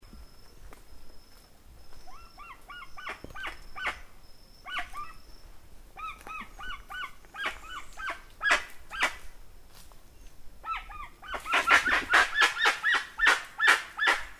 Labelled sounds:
Yungas Guan (Penelope bridgesi)
- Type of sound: song
- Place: Sendero El Negrito, PN Calilegua, Jujuy, Argentina
- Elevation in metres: 700
- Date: 2013-01-27 18:00